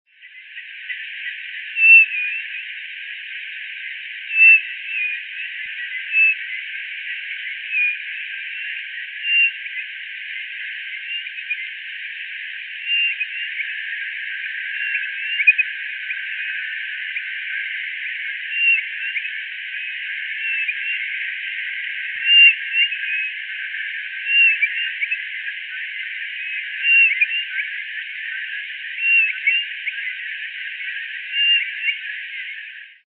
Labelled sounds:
White-bellied Nothura (Nothura boraquira)
- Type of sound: song
- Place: Brejo das Almas, Minas Gerais, Brazil
- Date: 2001-07-11